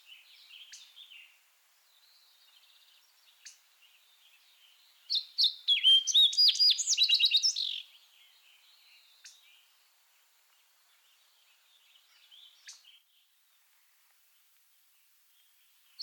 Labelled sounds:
Thick-billed Fox Sparrow (Passerella megarhyncha)
- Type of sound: song